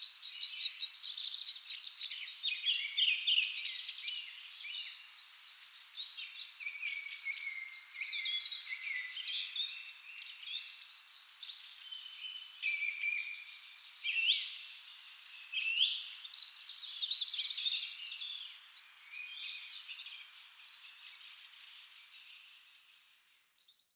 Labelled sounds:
Common Blackbird (Turdus merula)
- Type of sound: alarm call